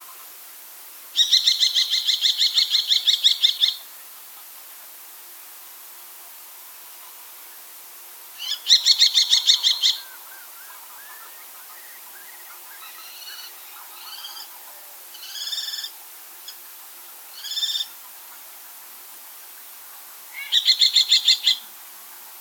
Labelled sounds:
Common Kestrel (Falco tinnunculus)
- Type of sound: call
- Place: Diaccia Botrona marsh, Castiglione della Pescaia, Italy
- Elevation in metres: 0
- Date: 2013-12-10 16:30